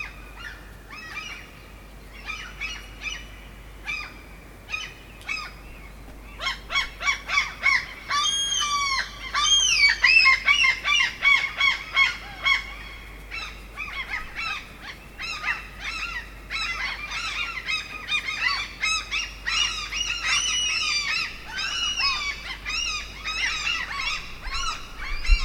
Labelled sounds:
Common Gull (Larus canus)